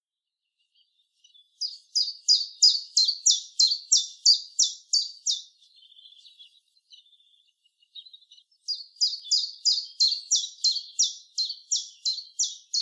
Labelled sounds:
Common Chiffchaff (Phylloscopus collybita)
- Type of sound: song
- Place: Zwillbrocker Venn, Vreden, Nordrhein-Westfalen, Germany
- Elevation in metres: 30
- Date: 2015-05-15 14:47